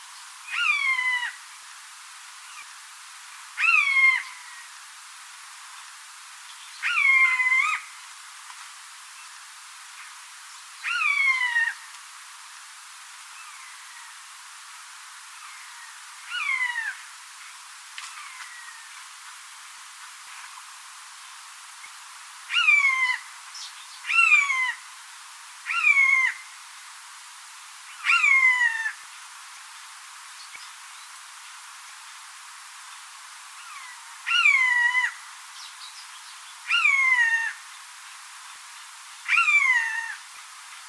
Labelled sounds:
Eurasian Jay (Garrulus glandarius)
- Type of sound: call
- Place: Uzein, Pyrénées-Atlantiques, Aquitaine, France
- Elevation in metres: 180
- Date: 2014-09-22 11:00
- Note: Imitation of Buteo buteo